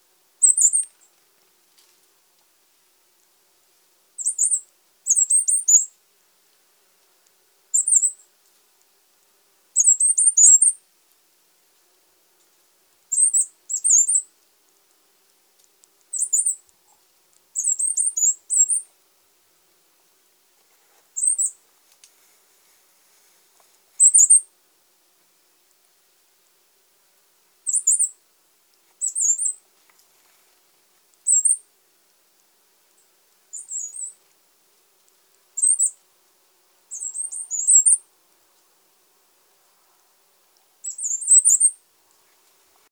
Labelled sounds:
Wrenthrush (Zeledonia coronata)
- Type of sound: song